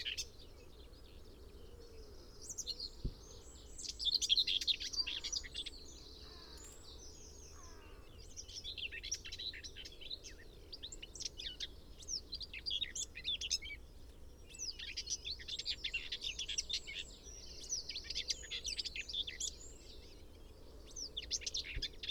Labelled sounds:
Common Whitethroat (Curruca communis)
- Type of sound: song